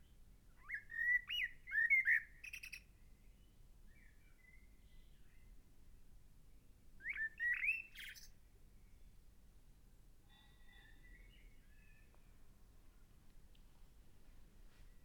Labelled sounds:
Common Blackbird (Turdus merula)
- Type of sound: song